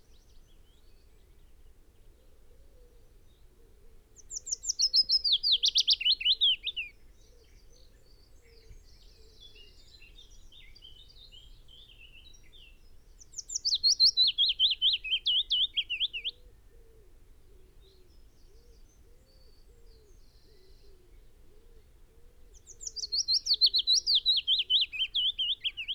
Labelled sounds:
Willow Warbler (Phylloscopus trochilus)
- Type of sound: song